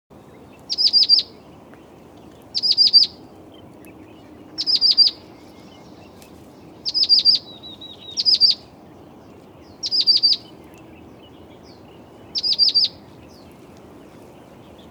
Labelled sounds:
Yellow-bellied Prinia (Prinia flaviventris)
- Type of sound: call
- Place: Baguashan Hawk-platform, Changhua City, Changhua County, Taiwan Province, Taiwan
- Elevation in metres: 130
- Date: 2018-03-24 06:39
- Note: Tascam DR100 MKIII + Rode NTG3 About 5m away